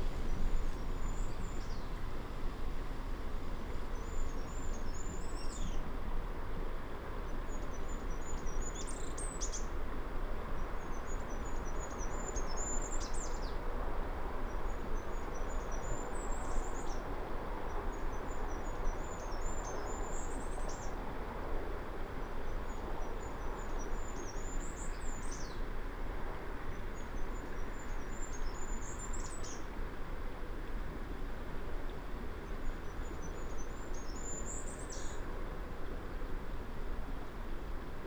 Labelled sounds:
Goldcrest (Regulus regulus)
- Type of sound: song
- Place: MANHAY Carrefour (near Manhay), Luxembourg, Région Wallonne, Belgium
- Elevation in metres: 440
- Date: 2023-02-22 13:00